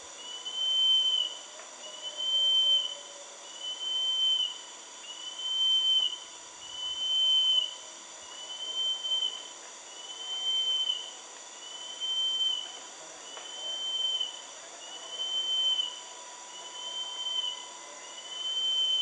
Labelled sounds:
Black-headed Tailorbird (Orthotomus nigriceps)
- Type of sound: song